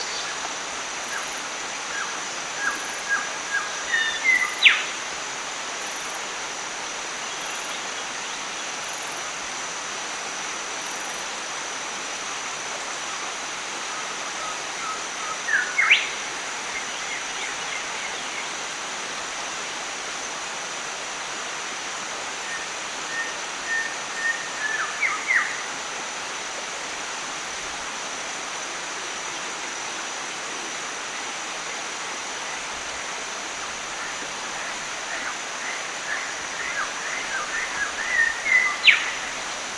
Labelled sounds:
Black-chinned Whistler (Pachycephala mentalis)
- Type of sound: song
- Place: Weda, Central Halmahera, North Maluku, Indonesia
- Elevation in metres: 200
- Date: 2013-09-14 10:30